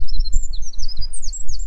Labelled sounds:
Eurasian Wren (Troglodytes troglodytes)
- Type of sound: song
- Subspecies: troglodytes
- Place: Behind the hospital Flat Holm, United Kingdom
- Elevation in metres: 30
- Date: 2017-08-26 07:30